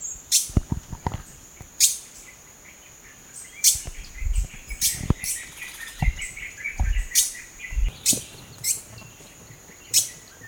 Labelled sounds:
Crested Malimbe (Malimbus malimbicus)
- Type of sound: call, song
- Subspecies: malimbicus
- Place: Semuliki Forest NP, Uganda
- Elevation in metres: 700
- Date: 2023-07-04 12:00